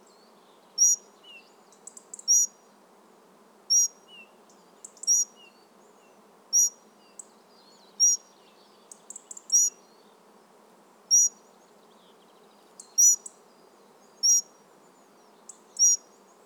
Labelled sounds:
Dunnock (Prunella modularis)
- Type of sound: call